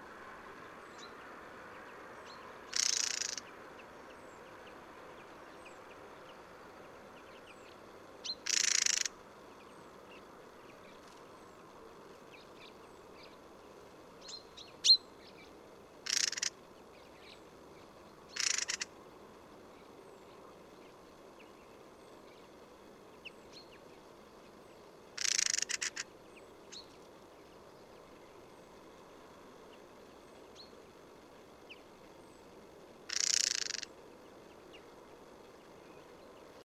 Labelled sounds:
Mistle Thrush (Turdus viscivorus)
- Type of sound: call